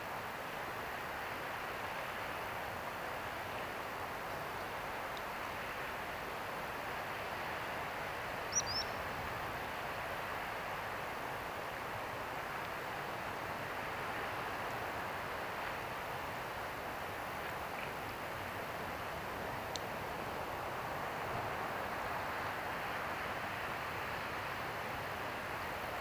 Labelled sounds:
Common Sandpiper (Actitis hypoleucos)